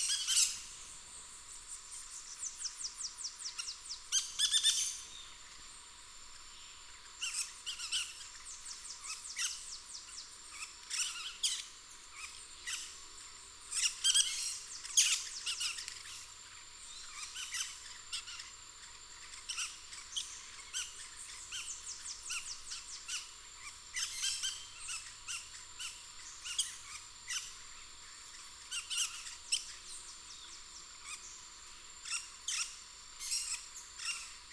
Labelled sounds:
White-eared Parakeet (Pyrrhura leucotis)